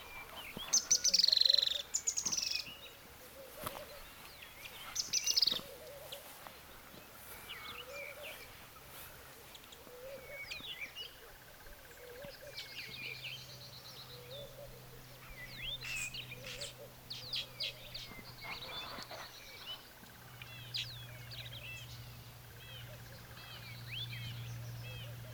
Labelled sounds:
Namaqua Warbler (Phragmacia substriata)
- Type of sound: call
- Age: adult
- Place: Picnic site 5, Soetdoring NR, Free State, South Africa
- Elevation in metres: 1300
- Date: 2021-04-11 08:00